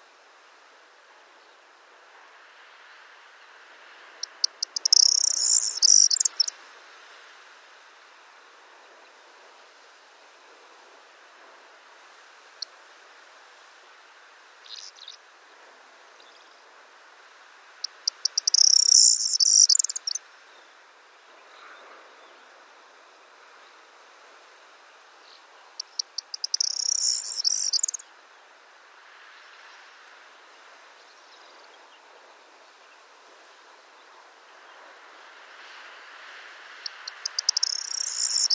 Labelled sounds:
Corn Bunting (Emberiza calandra)
- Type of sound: song